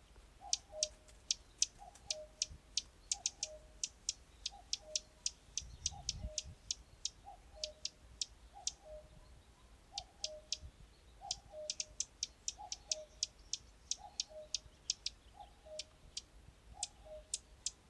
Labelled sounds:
Dusky Warbler (Phylloscopus fuscatus)
- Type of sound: call